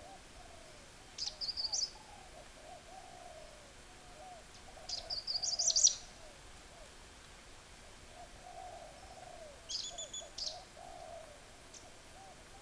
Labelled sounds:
Grey-breasted Prinia (Prinia hodgsonii)